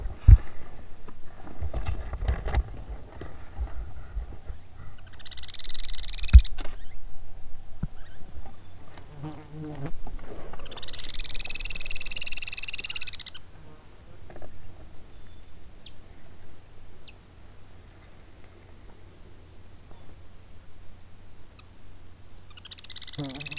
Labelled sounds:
Buff-breasted Earthcreeper (Upucerthia validirostris)
- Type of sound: song
- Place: Caracollo, La Paz, BO, Bolivia
- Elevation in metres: 3900
- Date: 2005-12-11 08:30
- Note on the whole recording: track T666. Habitat: Xerophytic puna gully. Weather: Clear, sunny. Distance to observer: 12m. Id-ed by: Sight. Sex of main vocalizer: M?. Number vocalizing: 1